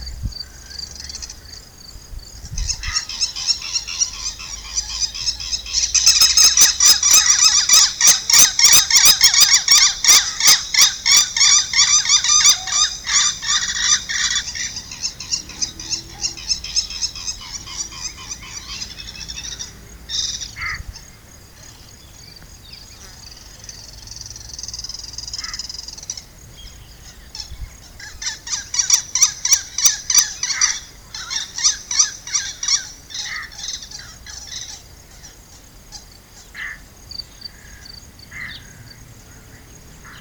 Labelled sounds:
Black-headed Lapwing (Vanellus tectus)